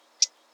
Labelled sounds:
Marsh Warbler (Acrocephalus palustris)
- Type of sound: "tak", call, flight call
- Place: Fontainebleau, Seine-et-Marne, Île-de-France, France
- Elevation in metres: 130
- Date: 2020-05-18 06:00